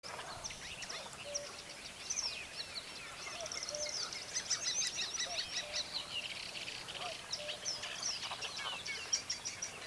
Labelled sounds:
Common Kestrel (Falco tinnunculus)
- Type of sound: flight call
- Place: Dombarovsky District, Orenburgskaya oblast, Russian Federation
- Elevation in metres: 280
- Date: 2014-05-18 08:30